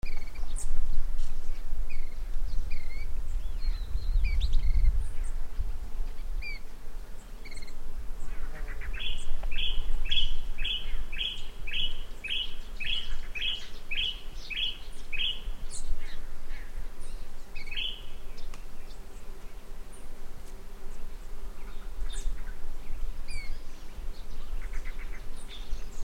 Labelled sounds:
Tumbes Tyrant (Tumbezia salvini)
- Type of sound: song
- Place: Chaparri Lodge, Lambayeque, Peru
- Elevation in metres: 450
- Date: 2008-11-09 11:10